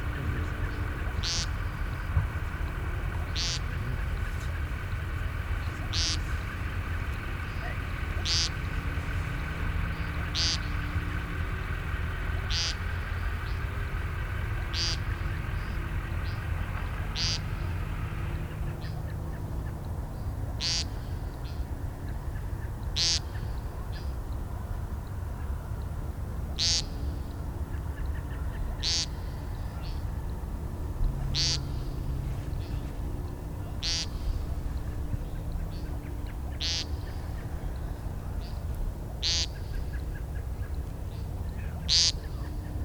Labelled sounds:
American Woodcock (Scolopax minor)